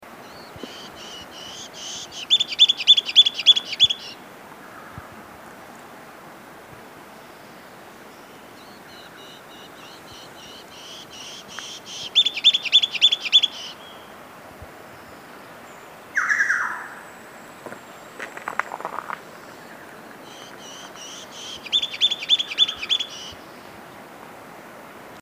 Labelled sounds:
Des Murs's Wiretail (Sylviorthorhynchus desmurii)
- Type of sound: song
- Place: Parque Puyehue, Chile
- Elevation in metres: 750
- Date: 2013-11-03 14:00